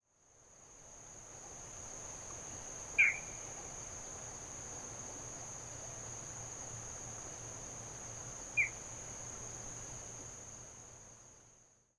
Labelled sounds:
Striated Heron (Butorides striata)
- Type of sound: flight call, nocturnal flight call
- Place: Jiuduansha Wetland National Nature Reserve, Shanghai, China
- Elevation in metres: 0
- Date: 2023-09-08 02:21